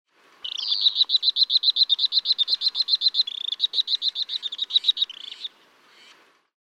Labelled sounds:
Rufous-banded Miner (Geositta rufipennis)
- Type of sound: song
- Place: Farellones road, Región Metropolitana, Chile
- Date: 2018-12-09 17:00